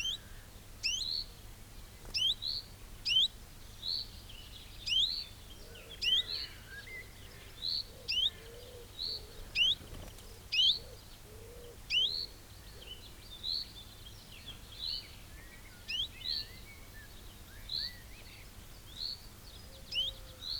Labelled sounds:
Common Chiffchaff (Phylloscopus collybita)